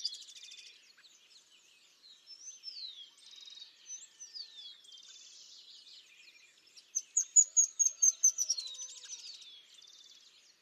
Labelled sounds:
Ash-browed Spinetail (Cranioleuca curtata)